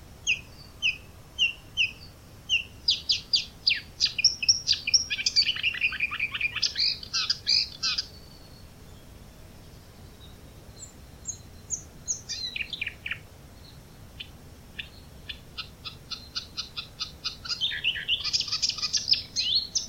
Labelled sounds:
Marsh Warbler (Acrocephalus palustris)
- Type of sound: song